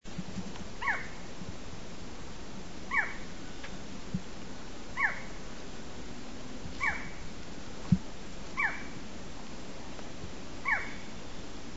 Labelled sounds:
Barred Forest Falcon (Micrastur ruficollis)
- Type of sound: song
- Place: Siberia cloud forest, Bolivia
- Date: 2000-09-30